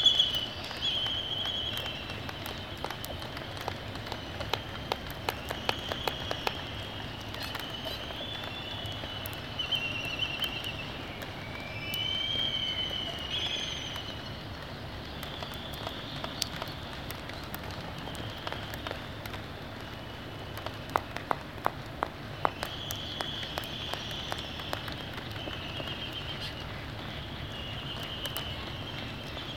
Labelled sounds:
Laysan Albatross (Phoebastria immutabilis)